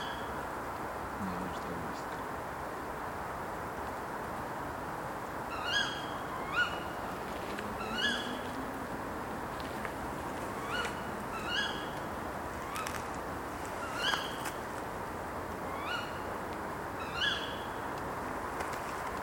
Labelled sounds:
Tawny Owl (Strix aluco)
- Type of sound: call